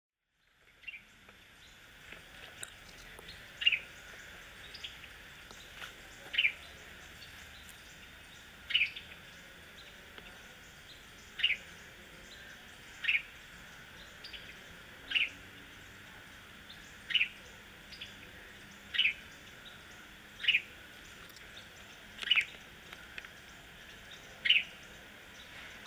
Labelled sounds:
Flame-colored Tanager (Piranga bidentata)
- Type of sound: call
- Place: Parque El Boqueron, El Salvador
- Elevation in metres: 1800
- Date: 2015-12-20 16:00